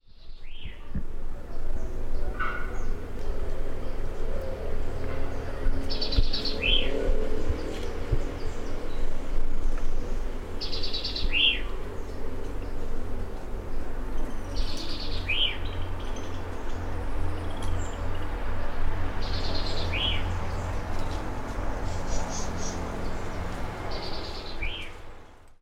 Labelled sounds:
San Andres Vireo (Vireo caribaeus)
- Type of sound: call
- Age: adult
- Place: San Andrés, San Andrés y Providencia, Colombia
- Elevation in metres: 20
- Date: 2016-11-03 08:12